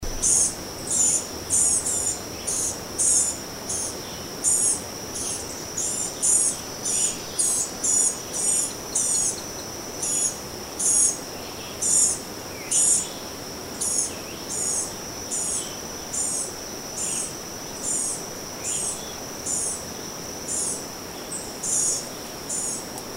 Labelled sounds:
Blue-grey Gnatcatcher (Polioptila caerulea)
- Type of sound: begging call
- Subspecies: caerulea
- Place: Chota Wildlife Refuge, Tennessee, United States
- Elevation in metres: 100
- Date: 2010-06-02
- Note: Begging calls from two young being fed by the pair